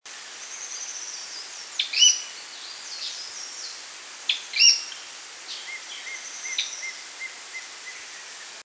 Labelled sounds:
Serra do Mar Tyrant-Manakin (Neopelma chrysolophum)
- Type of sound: call
- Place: Intervales State Park. Residential area, Brazil
- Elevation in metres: 850
- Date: 1997-08-20 06:32